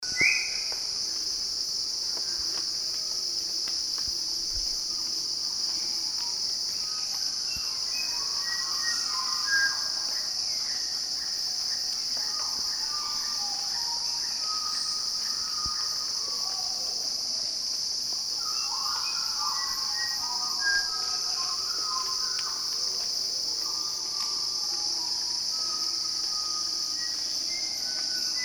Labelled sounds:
Arafura Shrikethrush (Colluricincla megarhyncha)
- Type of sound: song
- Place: Klasow Valley, Sorong, Papua Barat, Indonesia
- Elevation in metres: 100
- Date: 2017-11-03